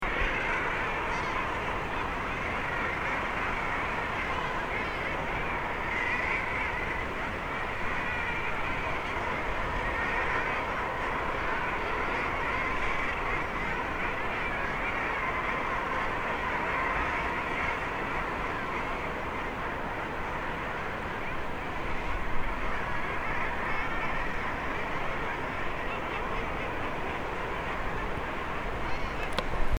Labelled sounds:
Common Murre (Uria aalge)
- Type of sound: call
- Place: Virkie, Shetland Islands, Scotland, United Kingdom
- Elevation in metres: 50
- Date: 2019-12-23 08:00